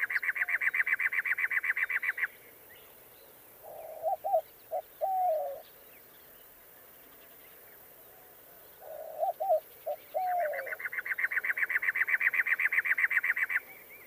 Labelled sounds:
Cactus Wren (Campylorhynchus brunneicapillus)
- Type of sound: song